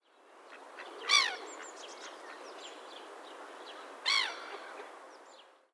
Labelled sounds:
Black-headed Gull (Chroicocephalus ridibundus)
- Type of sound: flight call
- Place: Tychy, Tychy, śląskie, Poland
- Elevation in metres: 260
- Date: 2020-03-28 06:45
- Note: City park with ponds, high pass filter 300 Hz 48 dB, ZOOM H1n